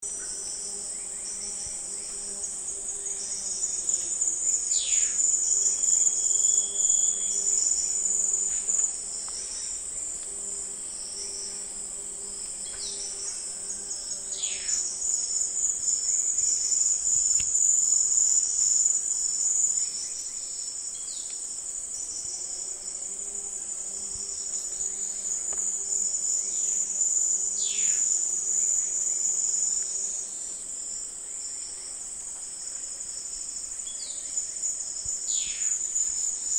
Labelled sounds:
White-crowned Manakin (Pseudopipra pipra)
- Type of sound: song
- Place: San Lorenzo, Loreto, Peru
- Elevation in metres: 160
- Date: 2013-06-09 16:00